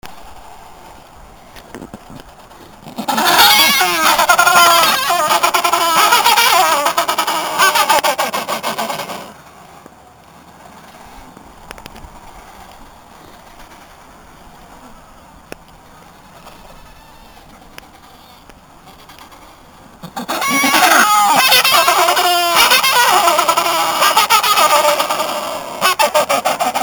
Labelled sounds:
Adelie Penguin (Pygoscelis adeliae)
- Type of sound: song
- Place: Paulet Island, Antarctica
- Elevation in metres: 100
- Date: 2010-01-19 10:00
- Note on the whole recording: Audio extracted from video taken on a point and shoot Canon camera long since dead. Pair doing a duet at a nest site as well as other pairs doing duets in the background